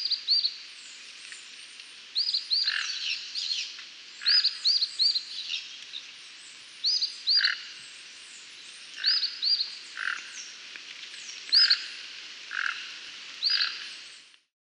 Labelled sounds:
Masked Gnatcatcher (Polioptila dumicola)
- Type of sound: song